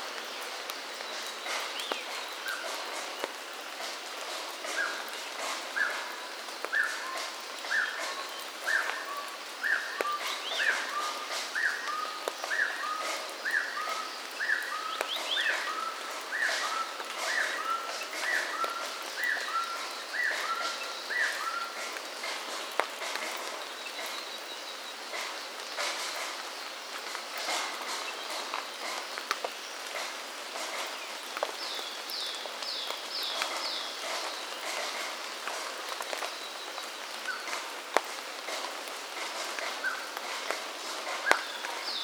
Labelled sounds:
Taiwan Partridge (Arborophila crudigularis)
- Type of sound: call